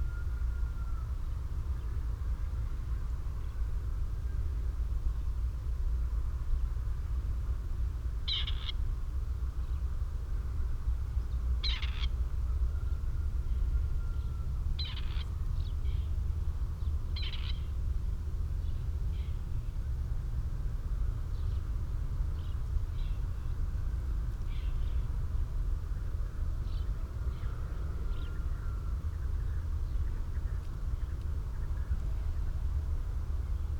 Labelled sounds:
Grey Partridge (Perdix perdix)